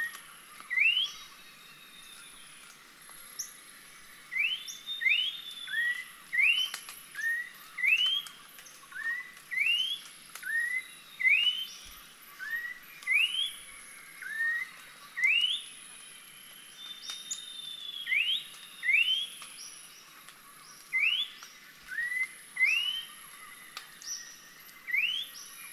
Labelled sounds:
Orange-backed Troupial (Icterus croconotus)
- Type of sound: song